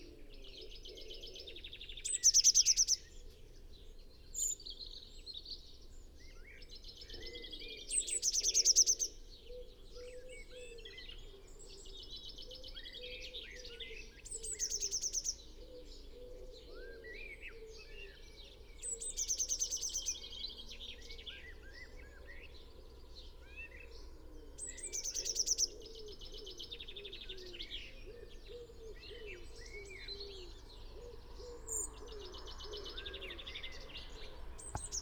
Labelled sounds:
Eurasian Blue Tit (Cyanistes caeruleus)
- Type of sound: call
- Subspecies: obscurus
- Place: Ryedale District (near Helperthorpe), North Yorkshire, England, United Kingdom
- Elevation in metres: 80
- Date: 2022-04-11 07:00